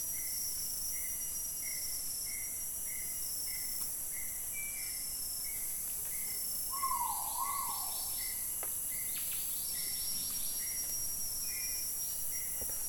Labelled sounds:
Blue-eared Barbet (Psilopogon duvaucelii)
- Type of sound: call, song
- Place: SAFE project, Sabah, Borneo, Malaysia
- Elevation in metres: 380
- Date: 2018-02-06 11:04
- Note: Sound recorded in a 100ha forest fragment